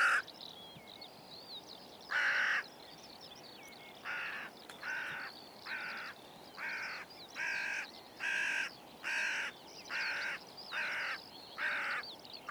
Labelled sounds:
Hooded Crow (Corvus cornix)
- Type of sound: alarm call